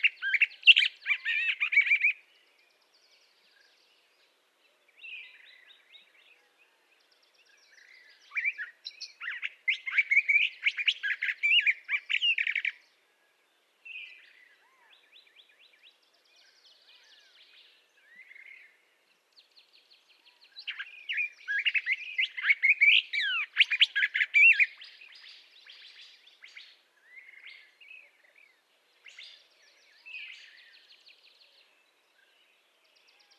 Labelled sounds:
Curve-billed Thrasher (Toxostoma curvirostre)
- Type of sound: song